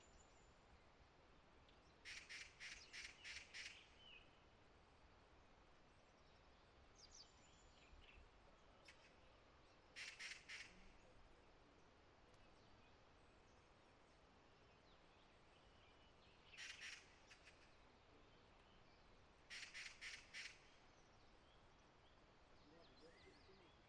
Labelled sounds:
Black-rumped Magpie (Pica bottanensis)
- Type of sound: call